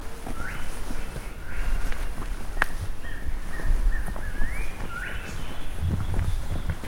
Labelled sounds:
Pale-browed Tinamou (Crypturellus transfasciatus)
- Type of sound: song
- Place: Reserva Jorupe, Urraca Lodge and surroundings, Macara, Loja, Ecuador
- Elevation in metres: 650
- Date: 2020-02-08 15:47